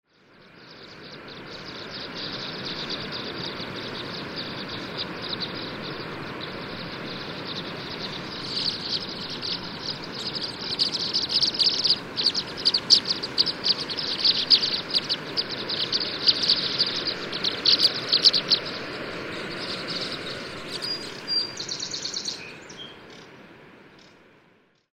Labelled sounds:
Red Crossbill (Loxia curvirostra)
- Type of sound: call
- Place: Oceanside, Tillamook, Tillamook County, Oregon, United States
- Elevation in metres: 160
- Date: 2013-06-04 10:36